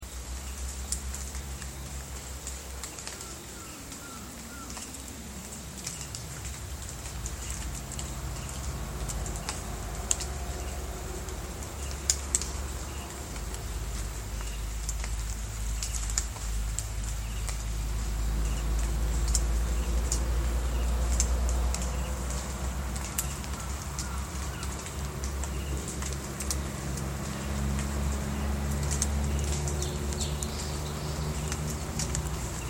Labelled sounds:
Masked Trogon (Trogon personatus)
- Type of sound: song
- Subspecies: heliothrix
- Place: ECOAN Lodge, Abra Patricia, Peru
- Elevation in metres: 2300
- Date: 2017-07-30 08:44
- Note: Lots of traffic noise